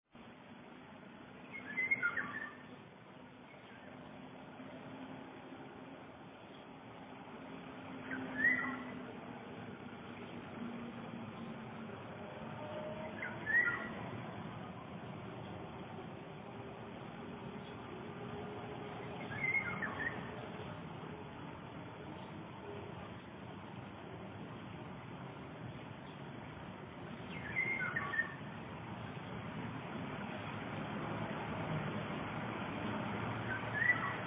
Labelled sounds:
Eurasian Golden Oriole (Oriolus oriolus)
- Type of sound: song
- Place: Kremenchuts'ka city council (near Kremenchuk), Kremenchuts'kyi district, Poltavs'ka oblast, Ukraine
- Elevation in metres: 70
- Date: 2014-07-12 12:00